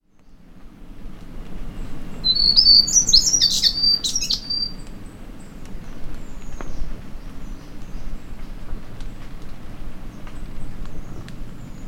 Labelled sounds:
Himalayan Shortwing (Brachypteryx cruralis)
- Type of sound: song
- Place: Ang Ka Summit Trail, Doi Inthanon National Park, Thailand
- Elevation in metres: 2600
- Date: 2014-07-09 15:45
- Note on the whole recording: Wingbeats at end of recording are male chasing female or first-year male through forest